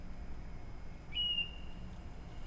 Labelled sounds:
Grey Plover (Pluvialis squatarola)
- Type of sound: nocturnal flight call
- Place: Dunkerque, Nord, Hauts-de-France, France
- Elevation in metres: 10
- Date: 2023-02-24 04:51